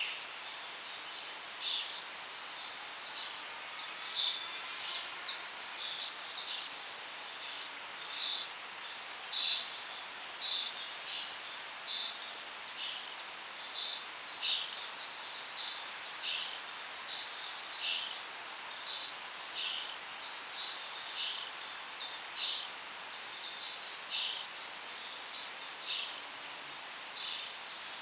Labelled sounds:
Common Starling (Sturnus vulgaris)
- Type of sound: begging call